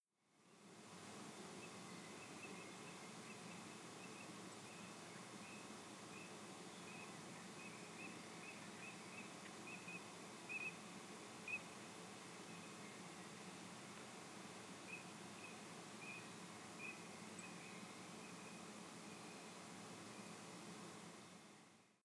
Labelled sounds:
Eurasian Teal (Anas crecca)
- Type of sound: nocturnal flight call
- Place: Cordes-sur-Ciel, Tarn, Occitanie, France
- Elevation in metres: 280
- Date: 2020-03-11 06:00
- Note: High-pass filtered (1000Hz, 6dB). At the end of the night (first chaffinch in flight 6 minutes later)